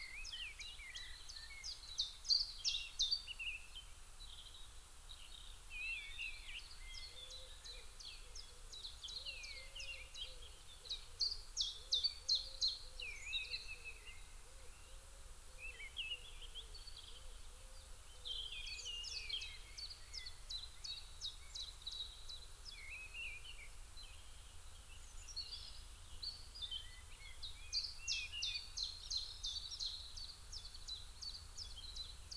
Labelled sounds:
Common Chiffchaff (Phylloscopus collybita)
- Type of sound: song